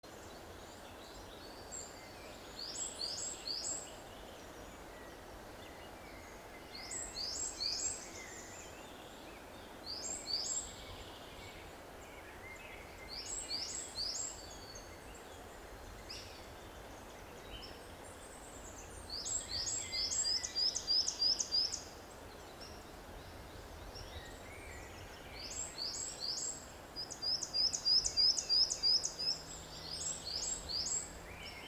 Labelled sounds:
Coal Tit (Periparus ater)
- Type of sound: song
- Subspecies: gaddi
- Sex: male
- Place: Lerik, Ardabil Province, Azerbaijan
- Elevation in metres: 1100
- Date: 2019-04-05 14:30